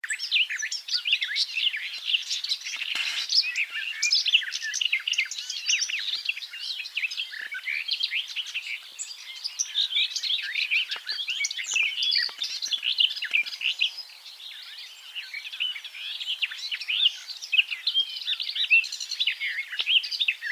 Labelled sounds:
Garden Warbler (Sylvia borin)
- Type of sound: song
- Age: adult
- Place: Way N of "Schwedter Querfahrt" from Lock to Oder, Germany
- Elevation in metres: 0
- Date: 2021-05-16 13:14